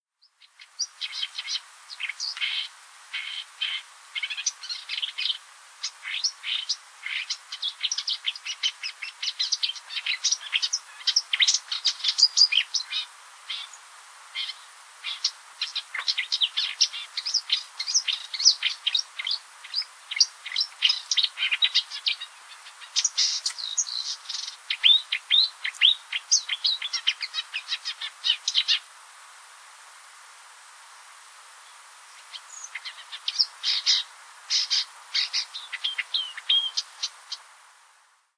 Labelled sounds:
Marsh Warbler (Acrocephalus palustris)
- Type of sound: song
- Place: Port Alfred, Eastern Cape, South Africa
- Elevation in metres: 0
- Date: 2018-02-18 14:40
- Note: Calling from a patch of bush bordering a suburban garden